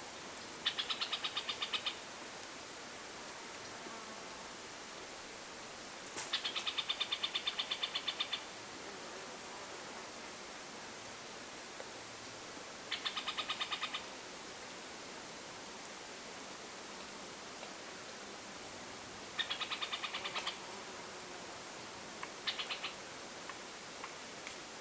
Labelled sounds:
White-backed Woodpecker (Dendrocopos leucotos)
- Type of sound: call